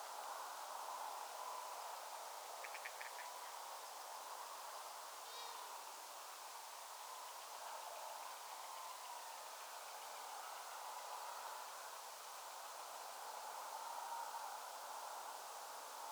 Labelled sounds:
Long-eared Owl (Asio otus)
- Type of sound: song